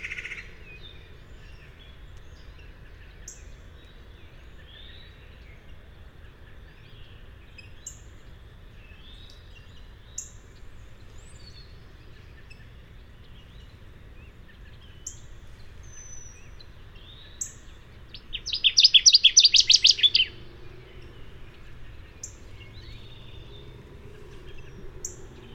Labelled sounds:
Northern Waterthrush (Parkesia noveboracensis)
- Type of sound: song